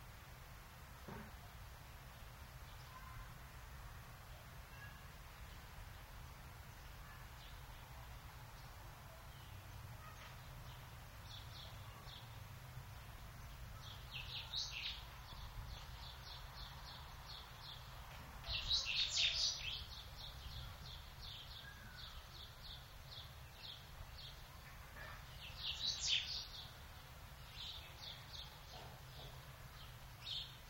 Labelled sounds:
House Bunting (Emberiza sahari)
- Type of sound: song